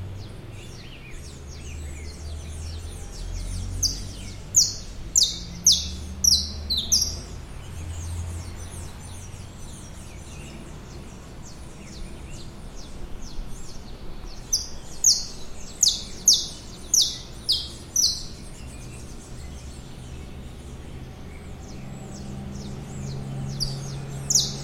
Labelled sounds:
Saffron Finch (Sicalis flaveola)
- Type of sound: song